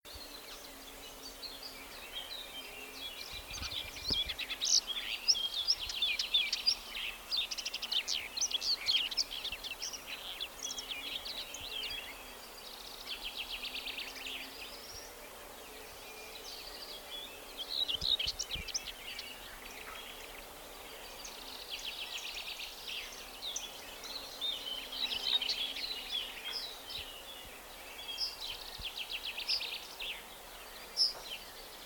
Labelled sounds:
Common Whitethroat (Curruca communis)
- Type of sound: song
- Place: Rodersdorf, Dorneck, Solothurn, Switzerland
- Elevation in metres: 360
- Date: 2020-04-25 07:25